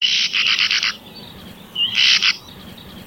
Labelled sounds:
Sand Martin (Riparia riparia)
- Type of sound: call
- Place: Tikkala, Jyväskylä, Central Finland, Finland
- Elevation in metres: 100
- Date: 2008-06-06 07:00